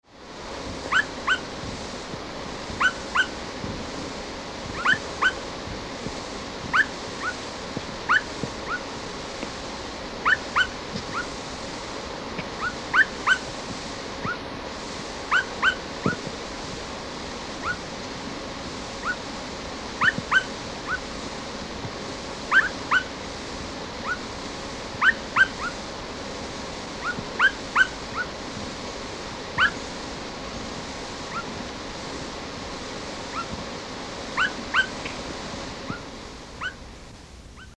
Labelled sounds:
Blackish Tapaculo (Scytalopus latrans)
- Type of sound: call
- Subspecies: latrans
- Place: Pichincha: Yanacocha, Volcán Pichincha, Ecuador
- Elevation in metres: 3500
- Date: 1983-09-29